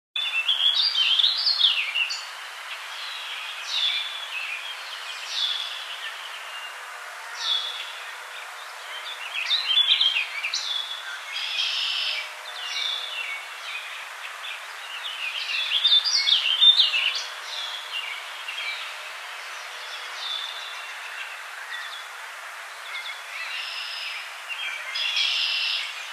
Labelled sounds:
Warbling Vireo (Vireo gilvus)
- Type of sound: song
- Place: West Chicago, DuPage County, Illinois, United States
- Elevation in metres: 240
- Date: 2016-04-28 10:25